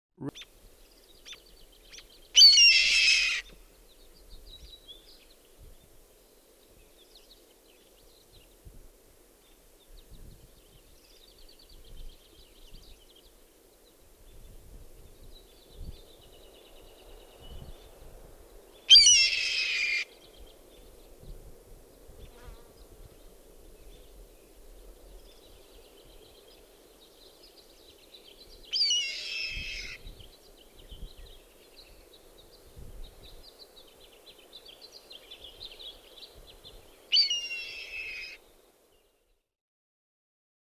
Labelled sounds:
Red-tailed Hawk (Buteo jamaicensis)
- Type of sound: flight call
- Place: Okanagan-Similkameen C (near Oliver), Okanagan-Similkameen, British Columbia, Canada
- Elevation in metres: 1100
- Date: 1987-06-08 08:30